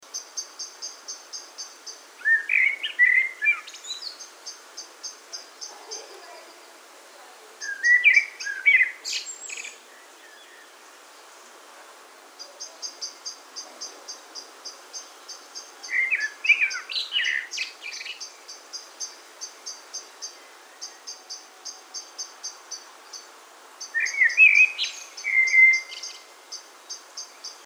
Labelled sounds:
Common Blackbird (Turdus merula)
- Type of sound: alarm call, call, song
- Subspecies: merula
- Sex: male, uncertain
- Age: adult
- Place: Mortel, Mook en Middelaar, Limburg, Netherlands
- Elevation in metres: 20
- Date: 2020-05-26 22:04
- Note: Night recording